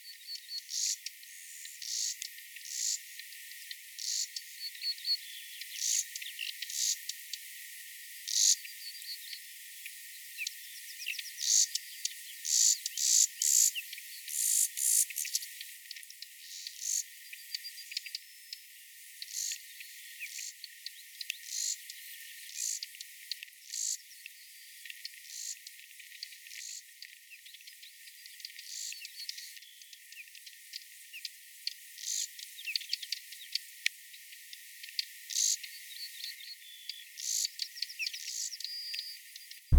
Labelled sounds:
Whinchat (Saxicola rubetra)
- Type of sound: call